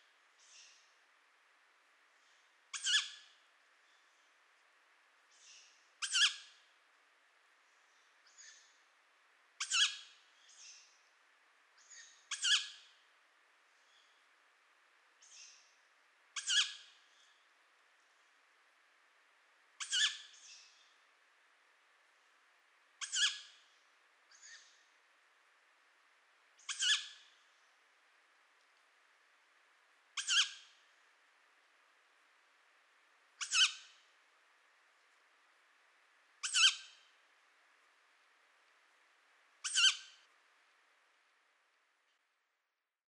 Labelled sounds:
Tawny Owl (Strix aluco)
- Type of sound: begging call